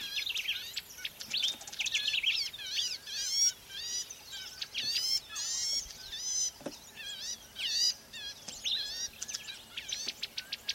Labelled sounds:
Lazy Cisticola (Cisticola aberrans)
- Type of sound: call
- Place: Grahamstown, Western District, Eastern Cape, South Africa
- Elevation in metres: 420
- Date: 2015-04-12 09:00
- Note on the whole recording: Several birds seen singing from a low shrub